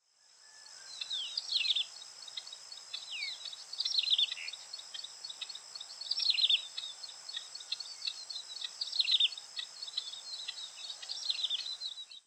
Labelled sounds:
Yellow-bellied Prinia (Prinia flaviventris)
- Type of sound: song
- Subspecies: delacouri
- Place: Nong Khamsen wetland, Vientiane Prefecture, Laos
- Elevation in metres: 170
- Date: 2022-02-02 07:45